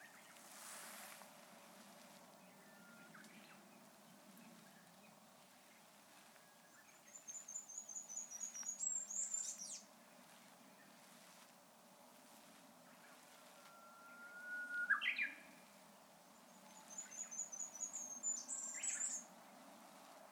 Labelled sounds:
Goldcrest (Regulus regulus)
- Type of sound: song